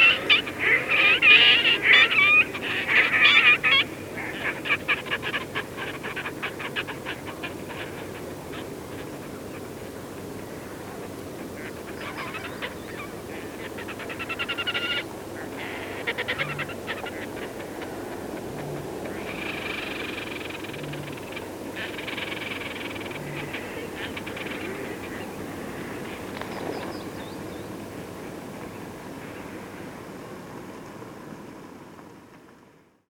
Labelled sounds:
Red-necked Grebe (Podiceps grisegena)
- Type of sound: song